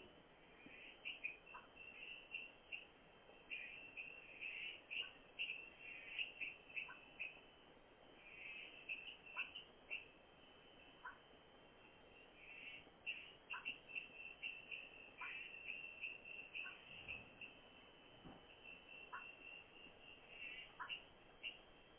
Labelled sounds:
Mottled Owl (Strix virgata)
- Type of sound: song